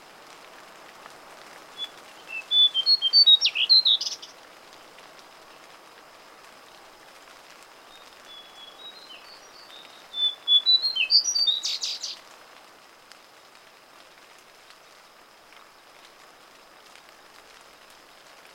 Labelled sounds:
Lesser Shortwing (Brachypteryx leucophris)
- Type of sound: song